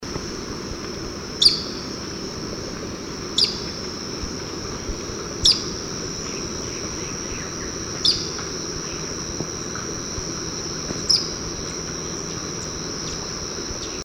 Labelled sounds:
Social Flycatcher (Myiozetetes similis)
- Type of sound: call
- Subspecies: similis
- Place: Napo: Estero Ayapata 3.5.km WSW Archidona, Ecuador
- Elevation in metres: 690
- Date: 1992-05-31